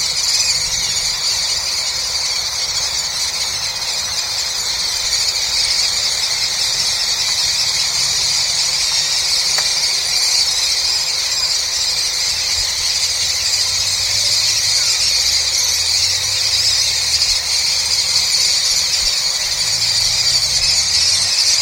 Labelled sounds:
Amur Falcon (Falco amurensis)
- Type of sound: call